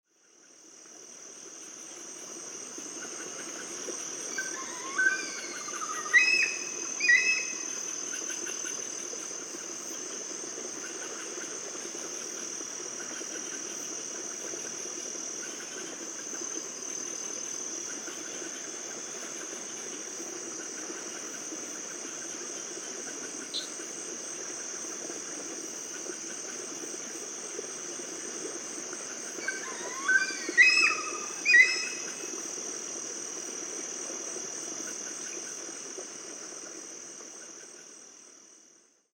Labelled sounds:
Dusky Megapode (Megapodius freycinet)
- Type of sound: song
- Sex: female, male
- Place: Lolobata National Park, Binagara Halmahera, Indonesia
- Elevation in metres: 190
- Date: 2015-01-07 05:28
- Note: Duett song